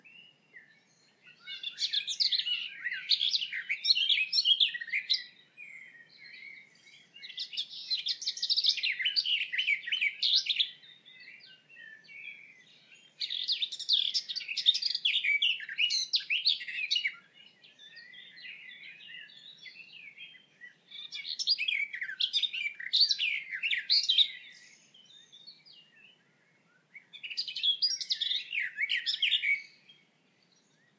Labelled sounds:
Garden Warbler (Sylvia borin)
- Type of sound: song
- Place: Oder-Spree (near Spreenhagen), Brandenburg, Germany
- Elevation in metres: 40
- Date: 2022-07-03 04:09